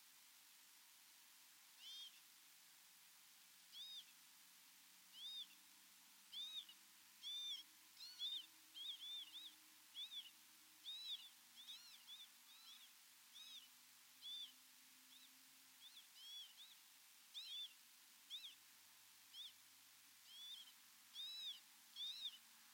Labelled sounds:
Northern Lapwing (Vanellus vanellus)
- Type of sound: alarm call